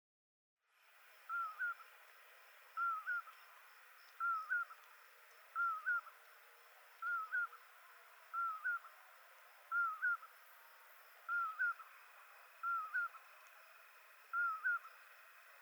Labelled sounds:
Common Poorwill (Phalaenoptilus nuttallii)
- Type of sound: song
- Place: Mission Trails Regional Park, Tierrasanta area, San Diego, California, United States
- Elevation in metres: 200
- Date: 2011-06-11 21:35